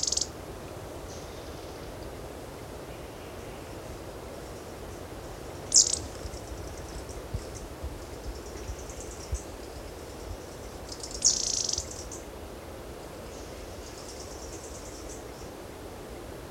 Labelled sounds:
Cinnamon Flycatcher (Pyrrhomyias cinnamomeus)
- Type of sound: call